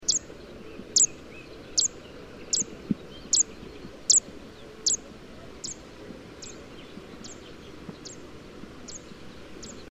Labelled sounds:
Zitting Cisticola (Cisticola juncidis)
- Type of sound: song
- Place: Embassament d'Utxesa-Secà-canyissar, Spain
- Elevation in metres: 150
- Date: 2015-06-06 11:53